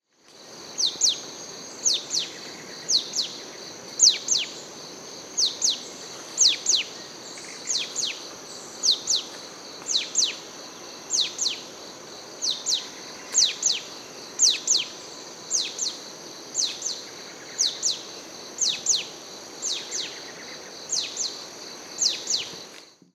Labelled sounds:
Mountain Bulbul (Ixos mcclellandii)
- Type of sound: call
- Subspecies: peracensis
- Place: Fraser's Hill, Pahang, Malaysia
- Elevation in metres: 1200
- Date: 2019-09-12 08:00